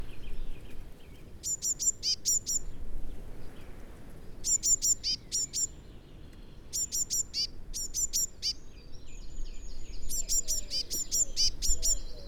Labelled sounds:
Eurasian Blue Tit (Cyanistes caeruleus)
- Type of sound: song
- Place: Ryedale District (near Helperthorpe), North Yorkshire, England, United Kingdom
- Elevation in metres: 80
- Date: 2015-05-03 05:27